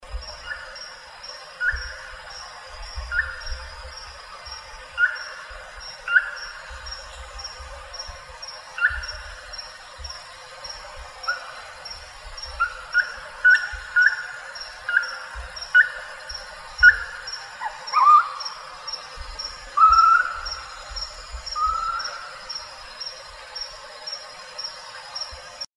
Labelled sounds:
Short-tailed Nighthawk (Lurocalis semitorquatus)
- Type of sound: song
- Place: Pedro Afonso, Pedro Afonso, Tocantins, Brazil
- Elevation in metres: 200
- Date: 2011-03-28 06:00